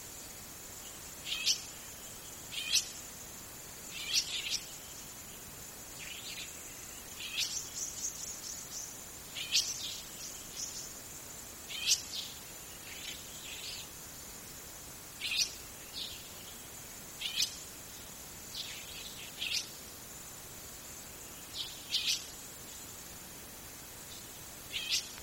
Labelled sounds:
Finsch's Bulbul (Iole finschii)
- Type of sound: song